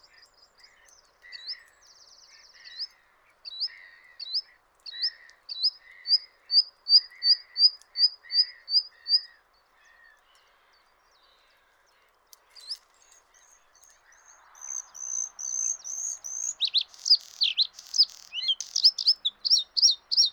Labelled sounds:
Bluethroat (Luscinia svecica)
- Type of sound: song